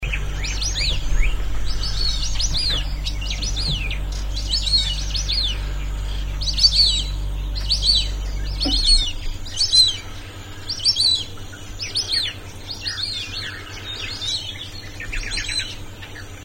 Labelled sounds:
White-faced Whistling Duck (Dendrocygna viduata)
- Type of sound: call
- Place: Mashatu Game Reserve, Botswana
- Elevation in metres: 523
- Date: 2009-02-22 07:45